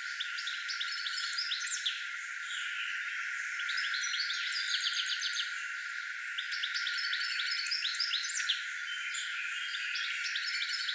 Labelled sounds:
European Goldfinch (Carduelis carduelis)
- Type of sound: song